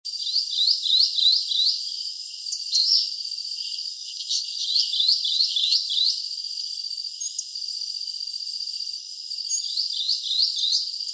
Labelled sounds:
Rufous-crowned Greenlet (Hylophilus poicilotis)
- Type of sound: song
- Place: Iguazu National Park, Misiones, Argentina
- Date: 1992-11-12